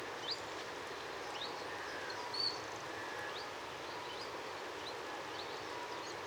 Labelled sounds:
Common Chiffchaff (Phylloscopus collybita)
- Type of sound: call
- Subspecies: tristis
- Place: Herblay, Val-d'Oise, Île-de-France, France
- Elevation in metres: 20
- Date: 2020-11-28 08:00